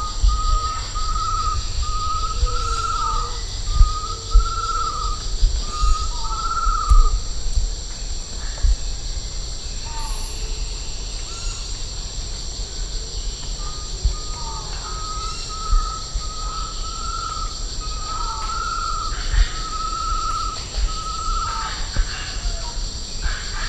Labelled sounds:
Great Tinamou (Tinamus major)
- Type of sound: song